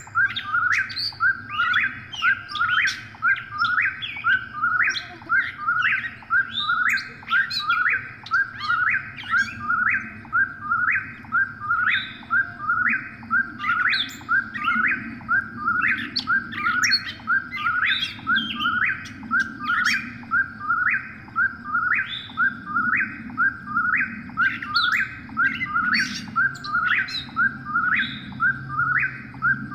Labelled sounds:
Eastern Whip-poor-will (Antrostomus vociferus)